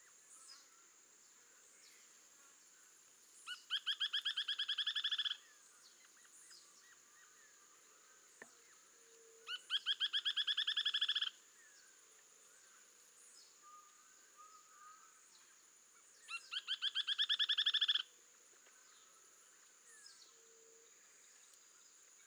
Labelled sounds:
Cinereous-breasted Spinetail (Synallaxis hypospodia)
- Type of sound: song